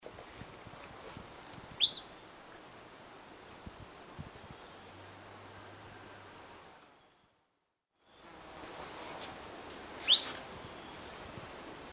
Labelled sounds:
Sierran Elaenia (Elaenia pallatangae)
- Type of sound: call
- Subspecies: pallatangae
- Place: Tandayapa Valley, Pichincha, Ecuador
- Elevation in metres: 2300
- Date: 2008-10-17 09:40
- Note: Long interval between two calls shortened. This clear call is similar to XC9383